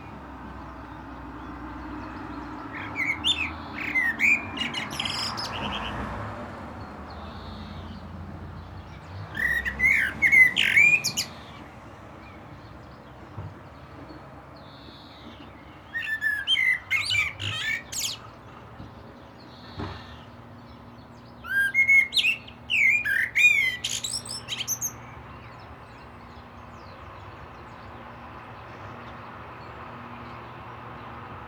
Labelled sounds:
Common Blackbird (Turdus merula)
- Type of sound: song